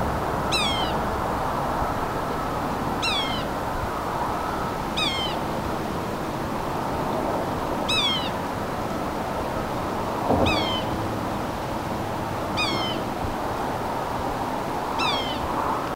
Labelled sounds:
Yellow-bellied Sapsucker (Sphyrapicus varius)
- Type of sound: call